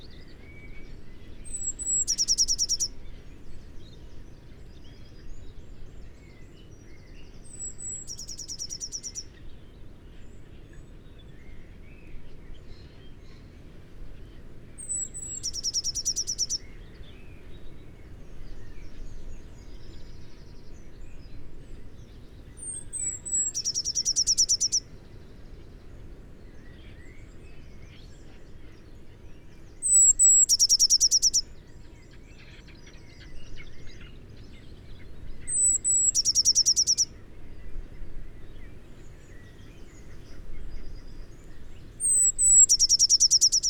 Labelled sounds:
Eurasian Blue Tit (Cyanistes caeruleus)
- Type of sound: call
- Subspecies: obscurus
- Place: Ryedale District (near West Lutton), North Yorkshire, England, United Kingdom
- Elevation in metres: 120
- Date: 2024-04-11 05:27